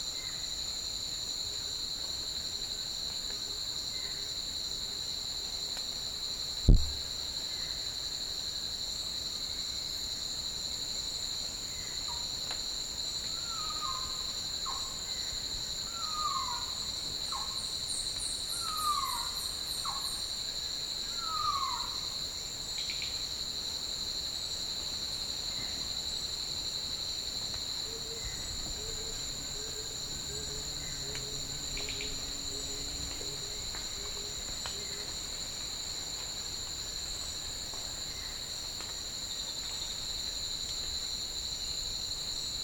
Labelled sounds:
Pavonine Quetzal (Pharomachrus pavoninus)